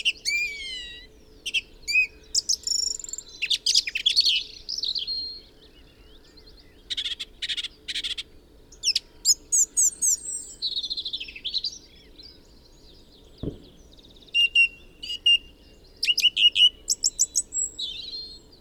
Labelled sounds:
Song Thrush (Turdus philomelos)
- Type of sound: song